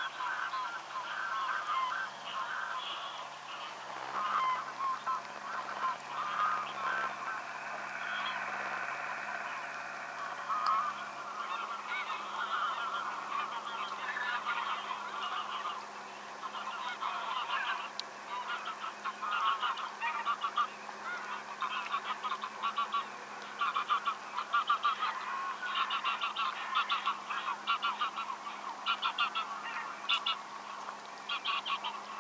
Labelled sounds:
Tundra Bean Goose (Anser serrirostris)